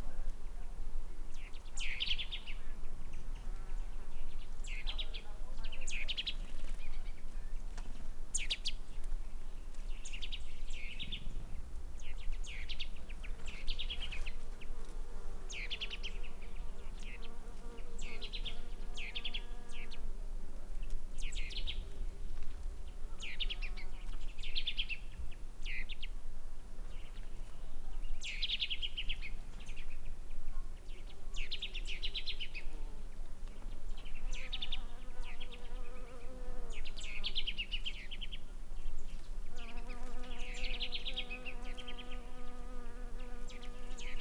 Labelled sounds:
Common Chaffinch (Fringilla coelebs)
- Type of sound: call